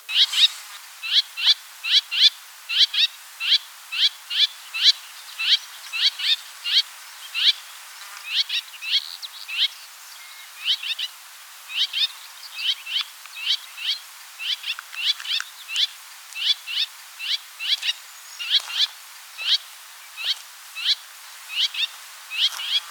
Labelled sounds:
Common Whitethroat (Curruca communis)
- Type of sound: call
- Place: Monte Labbro, Arcidosso, Grosseto, Italy
- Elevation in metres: 750
- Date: 2005-04-30 10:00
- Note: (anxious / alarm ?) calls